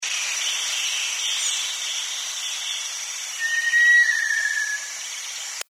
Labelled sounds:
Little Tinamou (Crypturellus soui)
- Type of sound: Song
- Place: Finca La Magnolia, Corregimiento Totumo, Ibague, Tolima, Colombia
- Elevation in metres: 1000
- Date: 1999-08-07 14:00